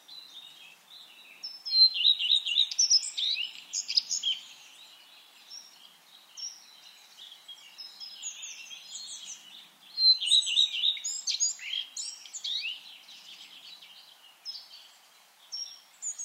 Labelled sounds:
Common Redstart (Phoenicurus phoenicurus)
- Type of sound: song